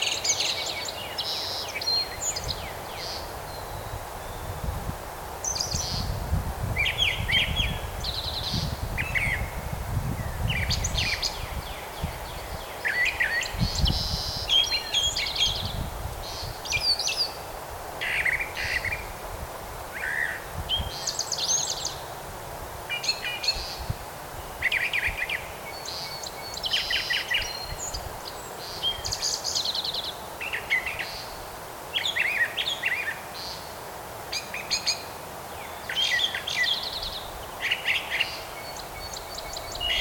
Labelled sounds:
Brown Thrasher (Toxostoma rufum)
- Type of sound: song